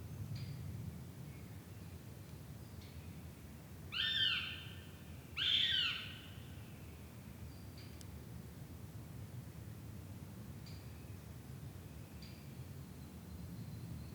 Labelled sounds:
Northern Goshawk (Accipiter gentilis)